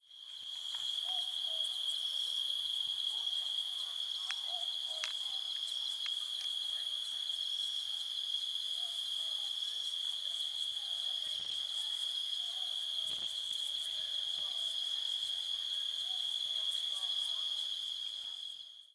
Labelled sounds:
Australian Boobook (Ninox boobook)
- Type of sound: song
- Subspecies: boobook
- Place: Hideaway Bay, Whitsunday Regional, Queensland, Australia
- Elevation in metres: 20
- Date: 2017-08-05 22:30
- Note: Used high pass filter. Is it a bird or a frog? An owl!